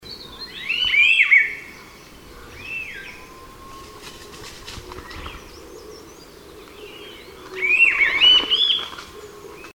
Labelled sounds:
Chestnut-crowned Laughingthrush (Trochalopteron erythrocephalum)
- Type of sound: song
- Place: pangot uttrakhand, India
- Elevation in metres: 1200
- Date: 2012-05-22